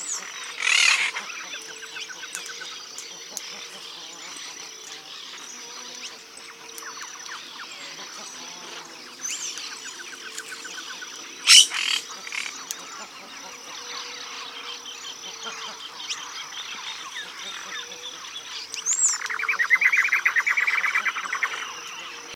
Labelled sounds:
Chotoy Spinetail (Schoeniophylax phryganophilus)
- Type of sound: song